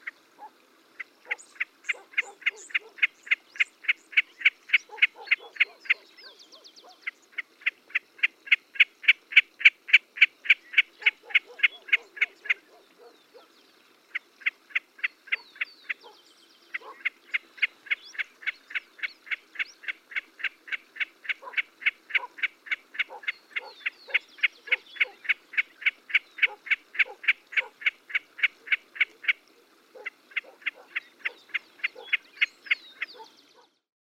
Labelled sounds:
Magellanic Snipe (Gallinago magellanica)
- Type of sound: song